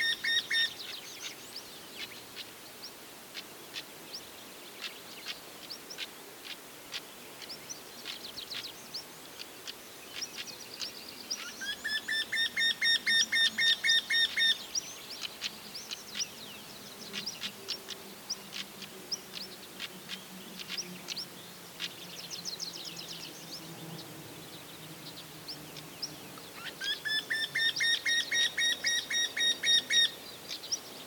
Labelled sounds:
Eurasian Wryneck (Jynx torquilla)
- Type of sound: song